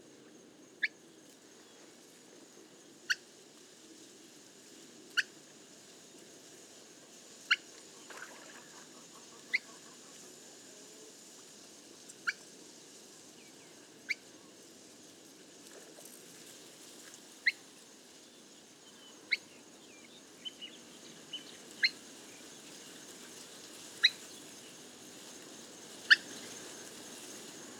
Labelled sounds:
White-breasted Waterhen (Amaurornis phoenicurus)
- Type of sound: alarm call
- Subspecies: phoenicurus
- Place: Mai Po NR, Hong Kong, China
- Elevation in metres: 0
- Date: 2020-01-22 17:00
- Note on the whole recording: Reed marsh. Normalised, 8dB NR. Bird agitated by my presence